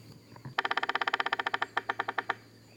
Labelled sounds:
Velasquez's Woodpecker (Melanerpes santacruzi)
- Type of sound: drumming
- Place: Benito Juárez, Quintana Roo, Mexico
- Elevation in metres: 20
- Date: 2016-08-15 08:30